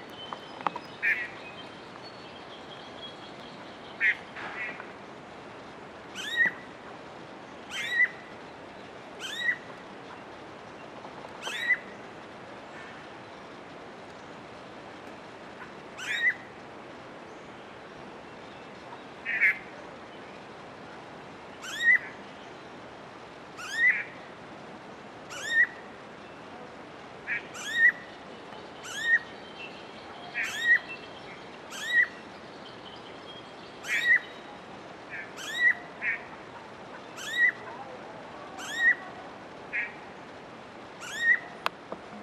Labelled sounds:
White-throated Thrush (Turdus assimilis)